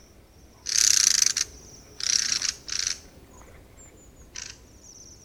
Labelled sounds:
Mistle Thrush (Turdus viscivorus)
- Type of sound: alarm call
- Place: Truskaw, near Warsaw, central Poland, Poland
- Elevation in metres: 80
- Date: 2017-01-16 09:30
- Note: Mistle trush hases away Bohemian waxwing from mistletoe